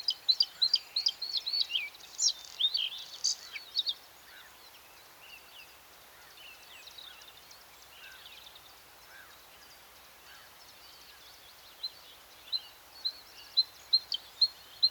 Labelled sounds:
Bluethroat (Luscinia svecica)
- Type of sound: song